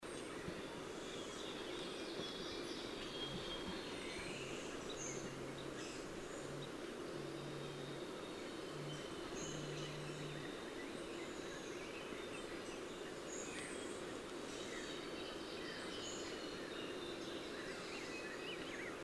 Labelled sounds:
Horned Guan (Oreophasis derbianus)
- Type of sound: song
- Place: Campamento El Triunfo, Chiapas, Mexico
- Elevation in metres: 2000
- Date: 2015-03-25 08:17
- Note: one very distant song, poor